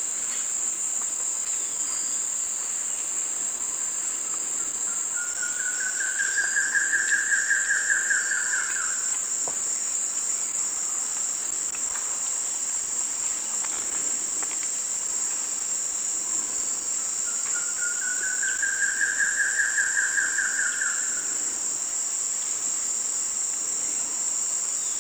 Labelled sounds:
Buff-throated Woodcreeper (Xiphorhynchus guttatus)
- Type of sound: song